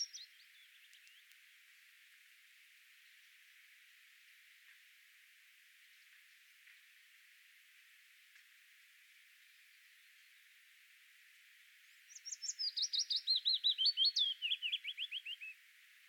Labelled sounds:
Willow Warbler (Phylloscopus trochilus)
- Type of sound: song